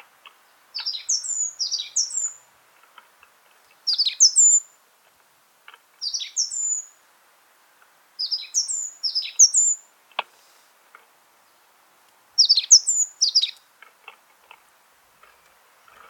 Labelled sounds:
African Blue Tit (Cyanistes teneriffae)
- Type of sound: call